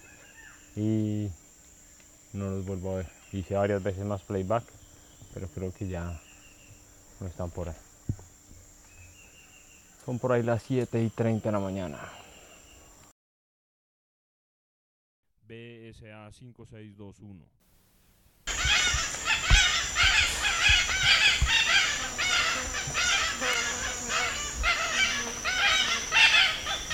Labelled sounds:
Sapphire-rumped Parrotlet (Touit purpuratus)
- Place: PNN Chiribiquete, cunaré- Amú, Colombia
- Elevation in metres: 350
- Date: 2001-01-02